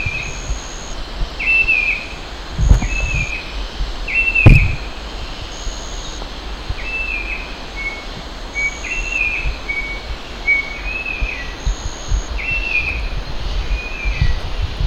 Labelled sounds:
Stripe-breasted Wren (Cantorchilus thoracicus)
- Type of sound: song